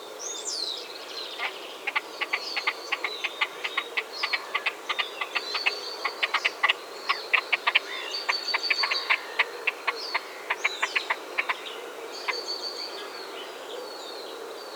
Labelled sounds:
Great Crested Grebe (Podiceps cristatus)
- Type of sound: call
- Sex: female, male
- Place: Włodawa (near Żłobek), włodawski, lubelskie, Poland
- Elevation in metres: 160
- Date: 2019-03-21 09:00